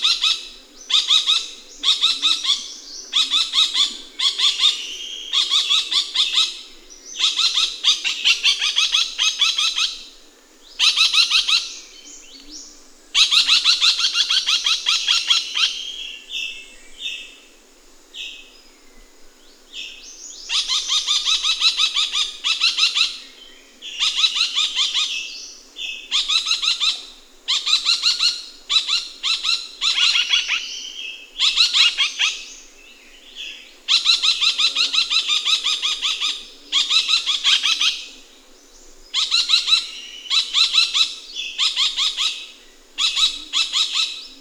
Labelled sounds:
Blue-winged Parakeet (Psittacula columboides)
- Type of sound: call